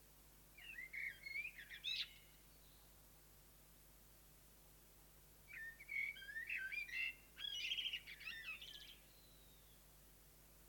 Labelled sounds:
Common Blackbird (Turdus merula)
- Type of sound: dawn song